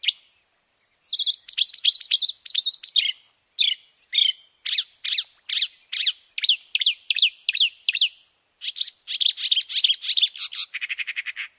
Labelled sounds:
Marsh Warbler (Acrocephalus palustris)